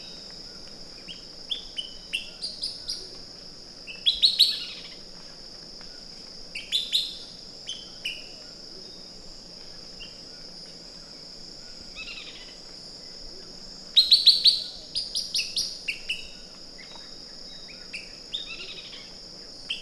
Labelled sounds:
Chestnut-rumped Woodcreeper (Xiphorhynchus pardalotus)
- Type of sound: call